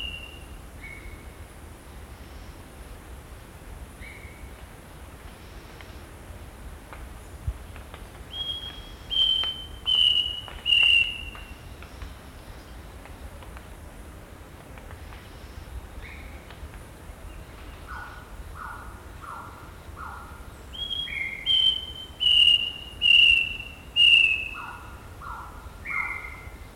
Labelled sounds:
Brush Cuckoo (Cacomantis variolosus)
- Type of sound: song